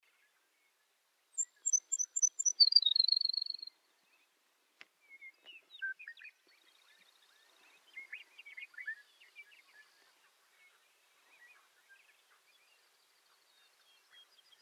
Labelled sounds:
Baird's Sparrow (Centronyx bairdii)
- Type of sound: song
- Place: Old Post No. 43 (near Fir Mountain), Division No. 3, Saskatchewan, Canada
- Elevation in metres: 850
- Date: 2014-06-08 05:27
- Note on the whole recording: Individual No 3 recorded today, 3rd recording of it